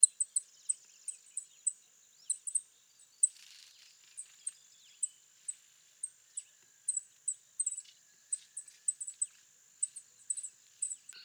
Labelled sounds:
Striped Sparrow (Oriturus superciliosus)
- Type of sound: call
- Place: Toluca de Lerdo, Toluca, Estado de México, Mexico
- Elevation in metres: 2700
- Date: 2021-07-14 09:00